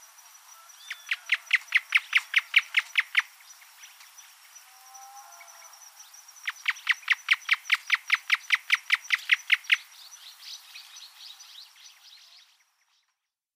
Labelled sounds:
Serra Antwren (Formicivora serrana)
- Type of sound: song
- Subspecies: interposita
- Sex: male
- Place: Carmo - RJ, Brazil
- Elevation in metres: 300
- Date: 2015-08-21 09:30